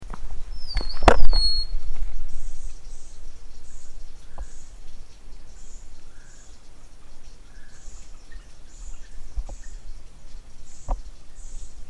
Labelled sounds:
Grey-winged Cotinga (Lipaugus conditus)
- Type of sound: song
- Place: Pico da Caledônia, Nova Friburgo, RJ, Brazil
- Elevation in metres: 1800
- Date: 2014-09-28 14:06
- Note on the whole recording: A couple samples of song from elusive birds scattered around vast hillside. Best sample right at the end of the cut. Some handling noise